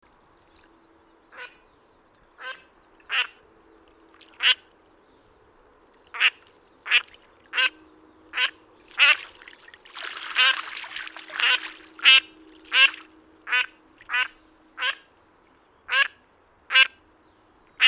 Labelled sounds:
Green-winged Teal (Anas carolinensis)
- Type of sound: call
- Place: Saltery Cove Road, Kodiak Island, Alaska, United States
- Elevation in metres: 60
- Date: 2013-06-17 07:00
- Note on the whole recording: calls from a female bird distracting me from four or five young chicks she had in tow. They were all swimming in a narrow, willow-choked creek in the middle of a large willow carr